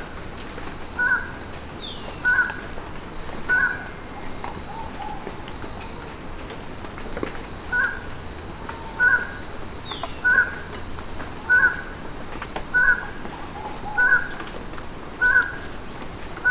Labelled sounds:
Highland Tinamou (Nothocercus bonapartei)
- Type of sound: song